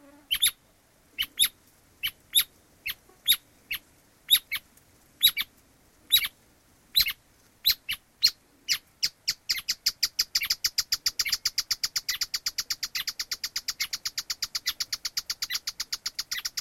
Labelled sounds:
Brasilia Tapaculo (Scytalopus novacapitalis)
- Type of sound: song